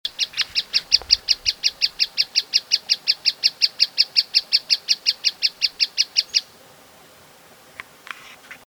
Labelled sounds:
Mouse-colored Tapaculo (Scytalopus speluncae)
- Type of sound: song
- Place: Itamonte, Itamonte, Minas Gerais, Brazil
- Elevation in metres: 1600
- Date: 2014-08-20 08:30